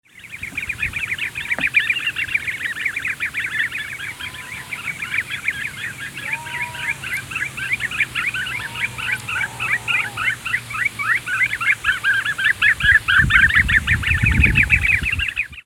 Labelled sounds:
Rufous-bellied Seedsnipe (Attagis gayi)
- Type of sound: flight call
- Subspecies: latreillii
- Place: Chimborazo: Volcán Chimborazo, Ecuador
- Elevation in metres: 4200
- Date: 1992-11-17 9:30